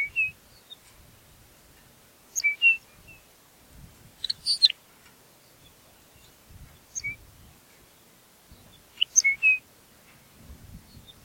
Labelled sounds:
Lapland Longspur (Calcarius lapponicus)
- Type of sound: call